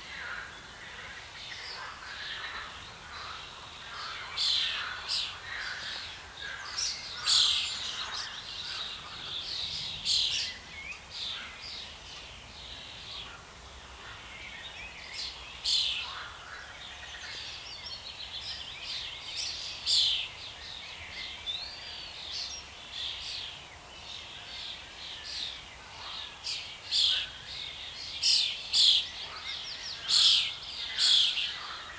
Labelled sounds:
Common Starling (Sturnus vulgaris)